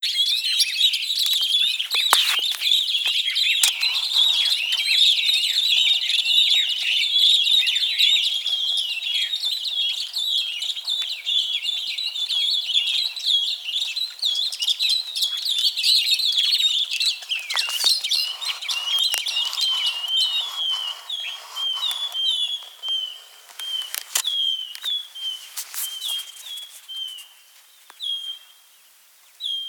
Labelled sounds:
Anteater Chat (Myrmecocichla aethiops)
- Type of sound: song
- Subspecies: cryptoleuca
- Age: adult
- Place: Sanctuary Farm, Lake Naivasha, Nakuru County, Kenya
- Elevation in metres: 1900
- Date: 2024-02-21 10:57
- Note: 5-6 birds displaying at the top of a fever tree, making short upward flights. Recording amplified, noise below 150 kHz removed, and high pass filter applied using Audacity